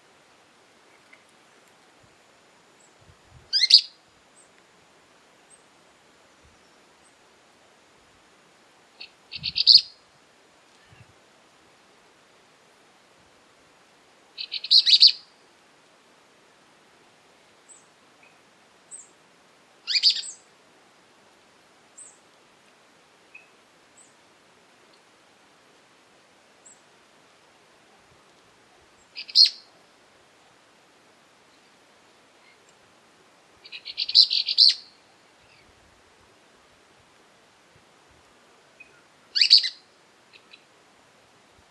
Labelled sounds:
Mouse-colored Tyrannulet (Phaeomyias murina)
- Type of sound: song